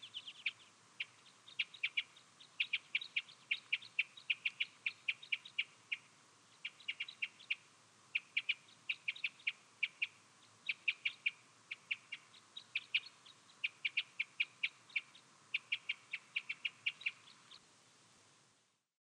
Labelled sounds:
Parrot Crossbill (Loxia pytyopsittacus)